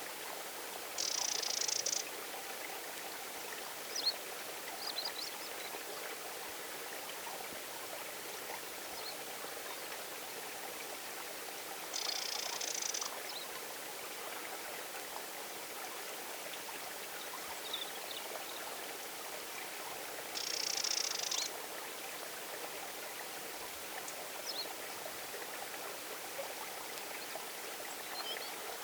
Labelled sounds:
Spectacled Warbler (Curruca conspicillata)
- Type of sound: call